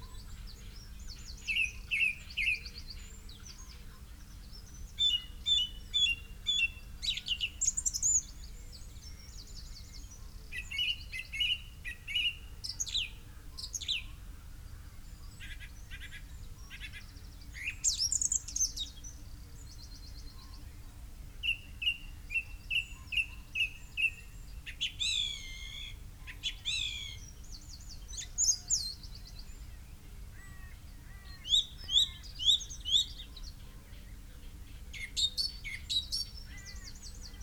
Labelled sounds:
Song Thrush (Turdus philomelos)
- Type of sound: song